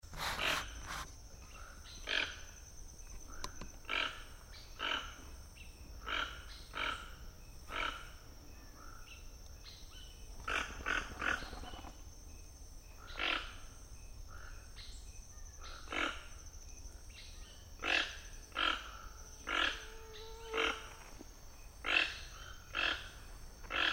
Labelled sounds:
Toco Toucan (Ramphastos toco)
- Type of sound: call, song
- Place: Poços de Caldas, Minas Gerais, Brazil
- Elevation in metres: 1300
- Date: 2014-01-22 19:30